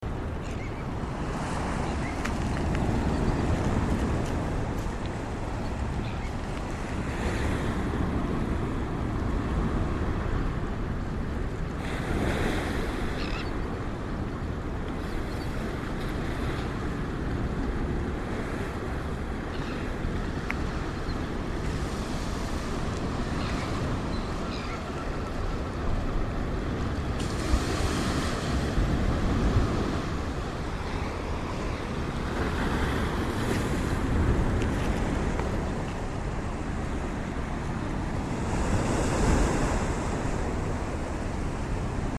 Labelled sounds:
Sandwich Tern (Thalasseus sandvicensis)
- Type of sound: call
- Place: Ponta da Piedade (near Lagos), Lagos, Faro, Portugal
- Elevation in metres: 20
- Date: 2017-08-15 08:13